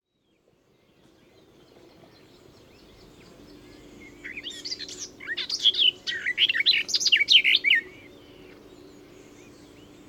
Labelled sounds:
Garden Warbler (Sylvia borin)
- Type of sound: song
- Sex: male
- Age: adult
- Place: Lektorsstigen (near Stockholm), Stockholm Municipality, Stockholms län, Sweden
- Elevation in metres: 20
- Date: 2023-06-25 07:30